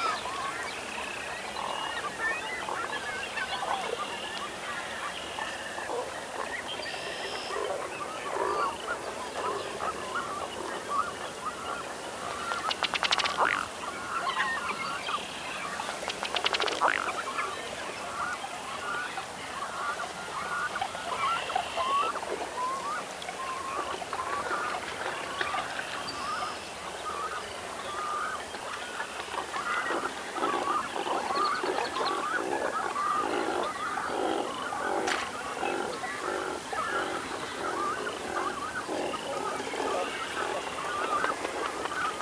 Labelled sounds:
Ruddy Duck (Oxyura jamaicensis)
- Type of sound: call